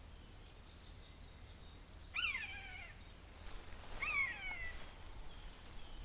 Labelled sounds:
Eurasian Jay (Garrulus glandarius)
- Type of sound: call, imitation
- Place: Tønder, Tønder Municipality, Region of Southern Denmark, Denmark
- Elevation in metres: 20
- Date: 2022-04-18 10:30